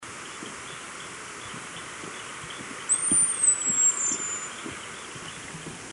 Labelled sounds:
Barred Fruiteater (Pipreola arcuata)
- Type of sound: song
- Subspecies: arcuata
- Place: Morona-Santiago: Páramo de Matanga, Ecuador
- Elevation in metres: 3100
- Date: 1992-11-14 17:35